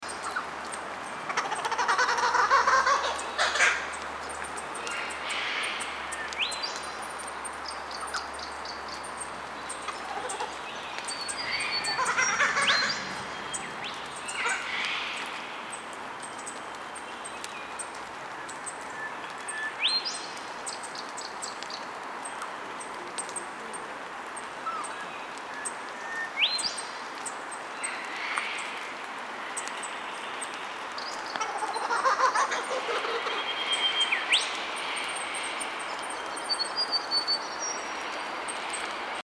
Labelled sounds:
Laughing Kookaburra (Dacelo novaeguineae)
- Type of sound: call
- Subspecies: novaeguineae
- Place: Sherbrooke Forest, Belgrave, Victoria, Australia
- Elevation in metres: 340
- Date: 2015-10-12 10:36